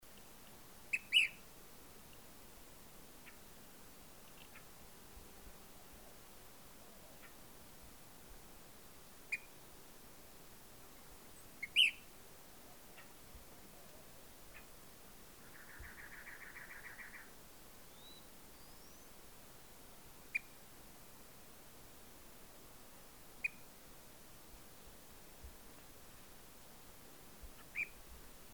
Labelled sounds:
Ash-throated Flycatcher (Myiarchus cinerascens)
- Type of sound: call
- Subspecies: cinerascens
- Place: Canon Guadalupe, Sierra Juarez, Baja California, Mexico
- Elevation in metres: 400
- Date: 2008-05-09